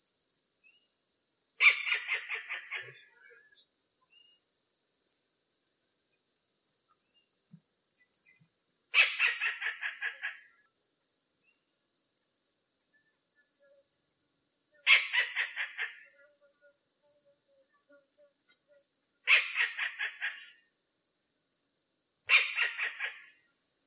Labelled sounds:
Stork-billed Kingfisher (Pelargopsis capensis)
- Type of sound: call
- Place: Choam Ksant, Preah Vihear, Cambodia
- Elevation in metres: 110
- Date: 2015-03-07 16:00